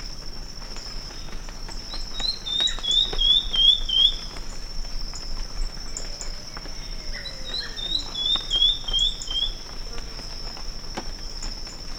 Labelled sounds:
Dusky Leaftosser (Sclerurus obscurior)
- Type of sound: song